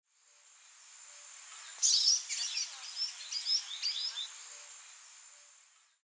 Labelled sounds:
White-collared Swift (Streptoprocne zonaris)
- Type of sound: song
- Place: Finca Ecoturística San Javier, vereda Chucuni, Ibagué, Tolima, Colombia
- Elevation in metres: 700
- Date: 2021-07-16 10:30